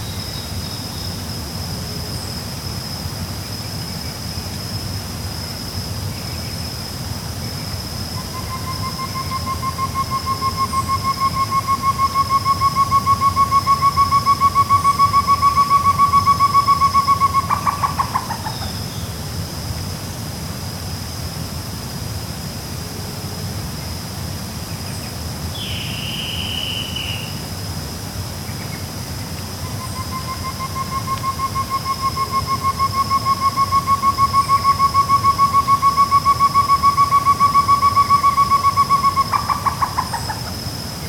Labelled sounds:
Short-tailed Antthrush (Chamaeza campanisona)
- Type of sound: song